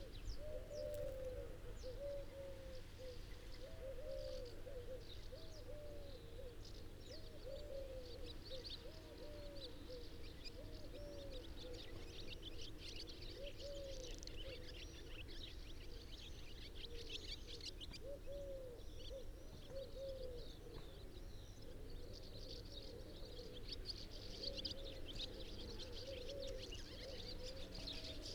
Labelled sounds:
Barn Swallow (Hirundo rustica)